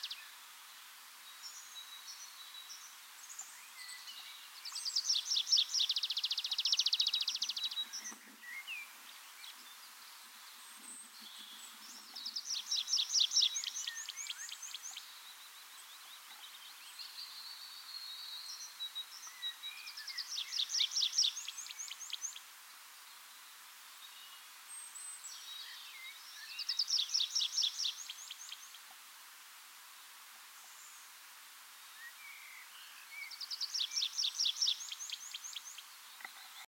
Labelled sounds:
Tree Pipit (Anthus trivialis)
- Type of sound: song